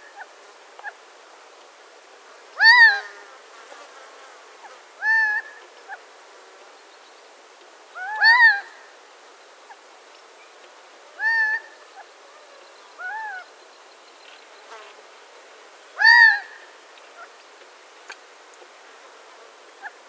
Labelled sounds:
Gambel's Quail (Callipepla gambelii)
- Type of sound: song